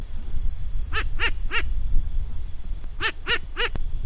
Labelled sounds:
Short-eared Owl (Asio flammeus)
- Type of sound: song
- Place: Córrego Cristal - Cristalina, Goiás., Brazil
- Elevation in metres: 990
- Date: 2010-03-23 05:00